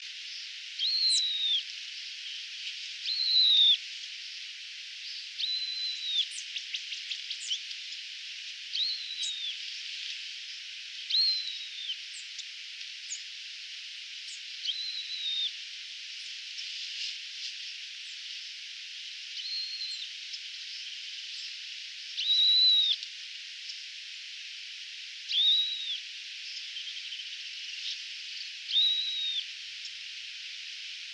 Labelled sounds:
Striated Earthcreeper (Geocerthia serrana)
- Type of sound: call
- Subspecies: serrana
- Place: Llanganuco lake area, Ancash, Peru
- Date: 2008-07-24 09:30
- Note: ID certainty 90%. (Archiv. tape 531 side A track 111 seq. A)